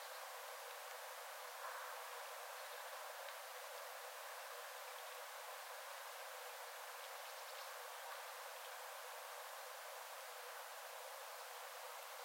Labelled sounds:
Marsh Tit (Poecile palustris)
- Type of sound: call